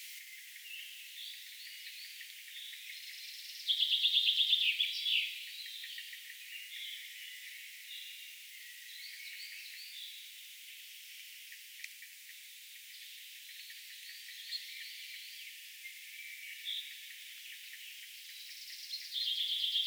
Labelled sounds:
Common Chaffinch (Fringilla coelebs)
- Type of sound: call, song
- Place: Fischach (near Augsburg), Schwaben, Bayern, Germany
- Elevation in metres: 500
- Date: 2016-06-11 18:30